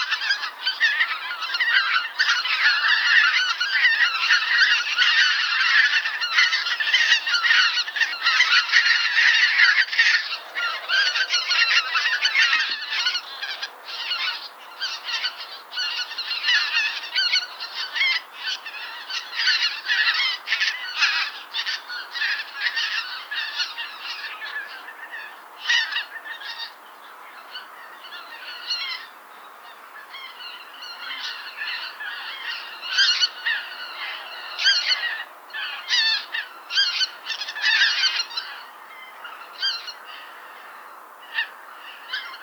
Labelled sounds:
Greater White-fronted Goose (Anser albifrons)
- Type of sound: flight call